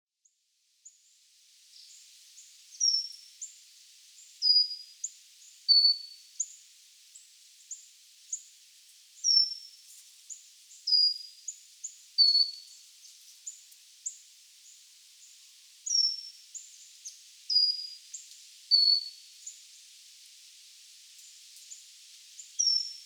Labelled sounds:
Pygmy Cupwing (Pnoepyga pusilla)
- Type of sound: song
- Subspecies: pusilla
- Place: Ang Ka Summit Trail, Doi Inthanon National Park, Thailand
- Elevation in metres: 2600
- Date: 2016-02-21 17:00